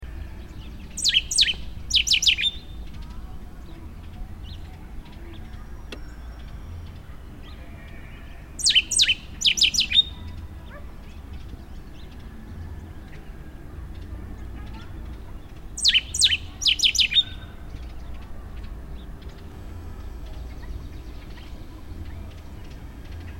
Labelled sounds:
Rusty Sparrow (Aimophila rufescens)
- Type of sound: song
- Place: Mex, Edomex, Valle del Bravo, Cortina del lago, Mexico
- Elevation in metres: 1700
- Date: 2012-03-29